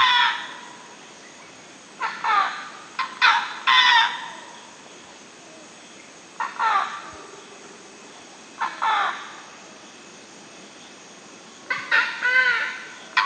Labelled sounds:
Red-throated Caracara (Ibycter americanus)
- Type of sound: call